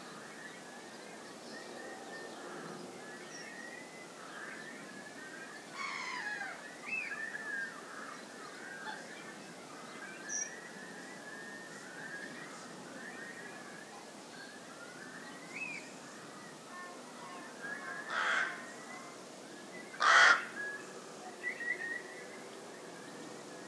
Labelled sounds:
Dunnock (Prunella modularis)